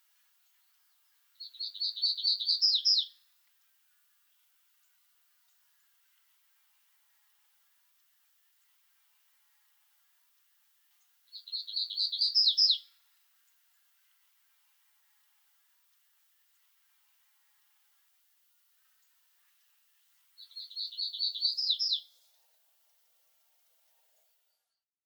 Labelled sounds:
Black-throated Grey Warbler (Setophaga nigrescens)
- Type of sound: song